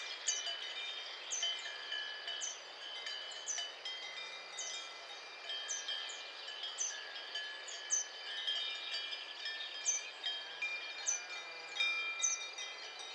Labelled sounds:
Yellowhammer (Emberiza citrinella)
- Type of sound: begging call, hatchling or nestling
- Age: nestling
- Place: Le Reposoir, Haute-Savoie, Auvergne-Rhône-Alpes, France
- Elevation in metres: 1400
- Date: 2020-06-15 07:30
- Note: Not 100% sure of the id but most likely citrinella